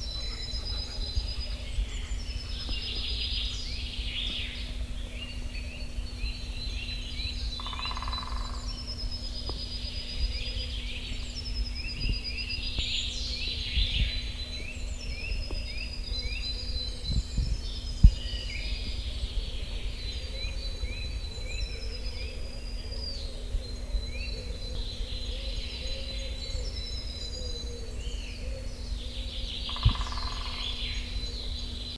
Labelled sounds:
Great Spotted Woodpecker (Dendrocopos major)
- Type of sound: drumming